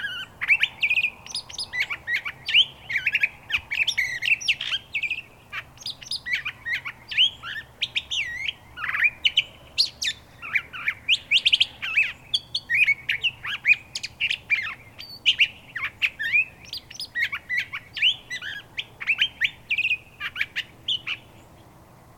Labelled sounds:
Curve-billed Thrasher (Toxostoma curvirostre)
- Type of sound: song